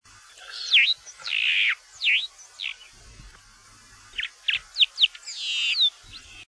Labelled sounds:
Long-tailed Meadowlark (Leistes loyca)
- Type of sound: song
- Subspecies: catamarcana
- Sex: male
- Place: La Poma, Salta, Argentina
- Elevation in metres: 3000
- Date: 2005-10-23 08:30
- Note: Song of one flying bird, song of one perched bird. Cultivated fields near the town